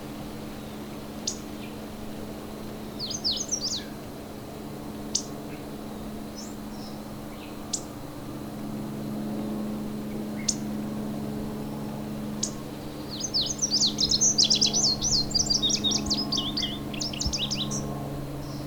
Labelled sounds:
Indigo Bunting (Passerina cyanea)